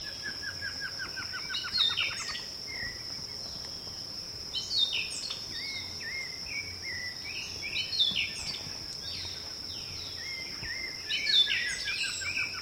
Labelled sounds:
Plain Antvireo (Dysithamnus mentalis)
- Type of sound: song
- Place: Suaita, Santander, Colombia
- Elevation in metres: 1400
- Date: 2003-04-09 9:35